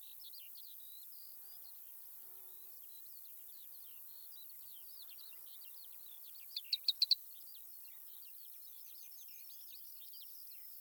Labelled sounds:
Corn Bunting (Emberiza calandra)
- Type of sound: song